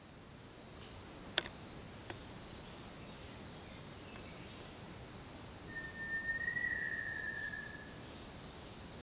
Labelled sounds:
Little Tinamou (Crypturellus soui)
- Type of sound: song
- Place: La Pandura, Santa Bárbara, Honduras
- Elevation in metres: 900
- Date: 2012-08-24 08:30